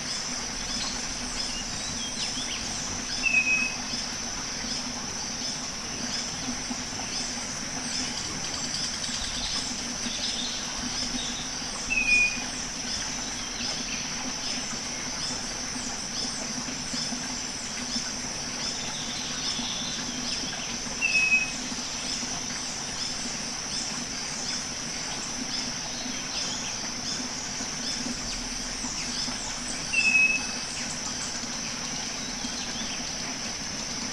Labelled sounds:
Southern Nightingale-Wren (Microcerculus marginatus)
- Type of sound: song